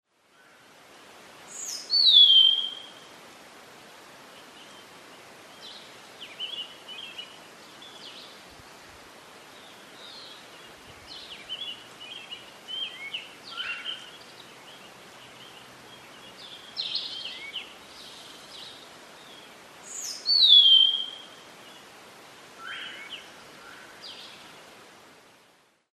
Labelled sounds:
Plumbeous-backed Thrush (Turdus reevei)
- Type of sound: call
- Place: Reserva Natural La Ceiba (Zapotillo - Loja) Balsa Real, Ecuador
- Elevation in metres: 360
- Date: 2015-03-01 08:30